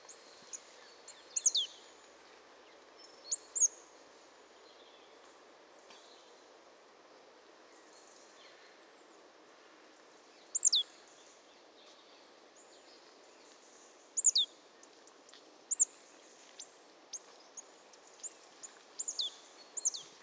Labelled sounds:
Marsh Tit (Poecile palustris)
- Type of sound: call, flight call, various calls
- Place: Ville-d'Avray, Hauts-de-Seine, Île-de-France, France
- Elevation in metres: 130
- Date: 2020-11-14 07:30